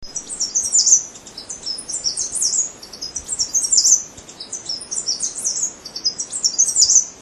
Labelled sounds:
White-lored Warbler (Myiothlypis conspicillata)
- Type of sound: song
- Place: RNA El Dorado, Sierra de Santa Marta, Magdalena, Colombia
- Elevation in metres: 2200
- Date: 2006-09-04 6:20